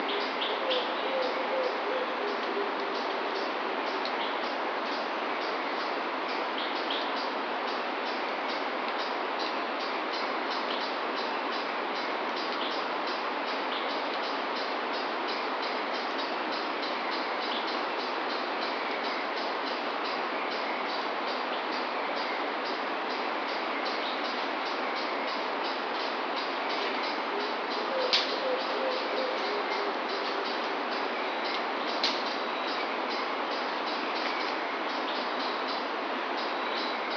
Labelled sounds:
Eastern Bronze-naped Pigeon (Columba delegorguei)
- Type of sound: call
- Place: Vikongwa camp and general area, Ndundulu, Udzungwa Mts, Tanzania
- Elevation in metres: 1445
- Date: 2018-11-01 12:16
- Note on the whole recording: Volume increase and high pass filter as well as aggressive low filter applied using Audacity